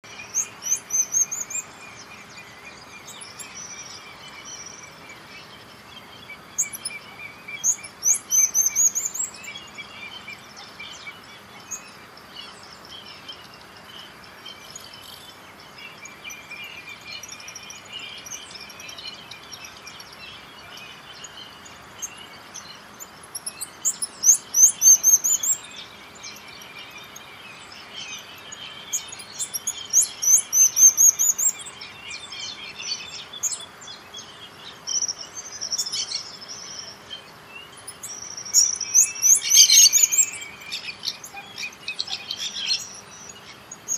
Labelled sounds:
Crowned Slaty Flycatcher (Griseotyrannus aurantioatrocristatus)
- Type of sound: song
- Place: Reserva do Setor Sítio de Recreio Caraíbas-Goiânia, Goiás, Brazil
- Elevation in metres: 750
- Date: 2018-11-12 5:54